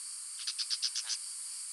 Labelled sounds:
Woodchat Shrike (Lanius senator)
- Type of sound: call
- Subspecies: senator
- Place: Lesbos, North Aegean Region, Decentralized Administration of the Aegean, Greece
- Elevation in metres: 10
- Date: 2021-06-26 09:30